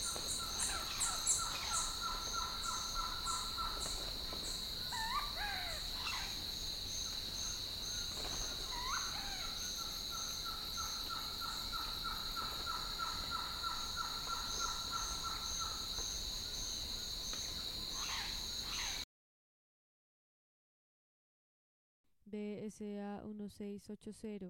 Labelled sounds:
Scaly-breasted Woodpecker (Celeus grammicus)
- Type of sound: song